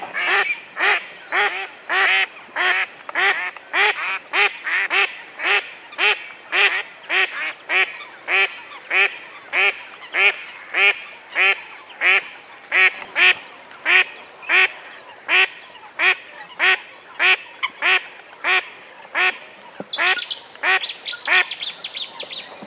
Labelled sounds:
Mallard (Anas platyrhynchos)
- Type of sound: call
- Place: Vauvert, Gard, Occitanie, France
- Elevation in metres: 0
- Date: 2017-03-05 07:00